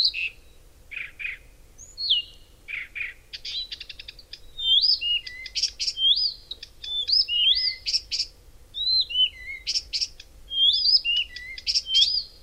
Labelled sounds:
Blyth's Reed Warbler (Acrocephalus dumetorum)